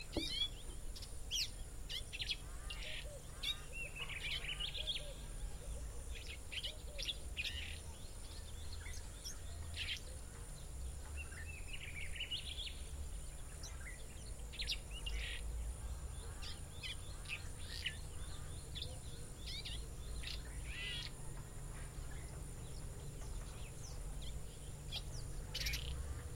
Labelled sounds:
Lesser Striped Swallow (Cecropis abyssinica)
- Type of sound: song
- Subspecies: puella
- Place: Gbapet, Ivory Coast
- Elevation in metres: 80
- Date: 2017-01-19 09:00